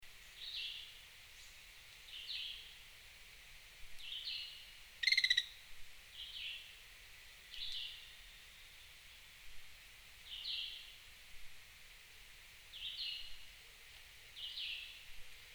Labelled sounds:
Eye-ringed Tody-Tyrant (Hemitriccus orbitatus)
- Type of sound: call
- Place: Tijuca National Park, Rio de Janeiro, RJ, Brazil
- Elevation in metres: 600
- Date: 2019-10-12 10:29